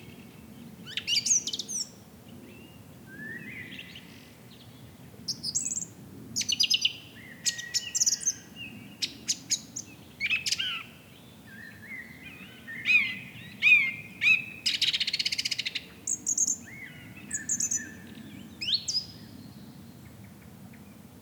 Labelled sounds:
Song Thrush (Turdus philomelos)
- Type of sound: song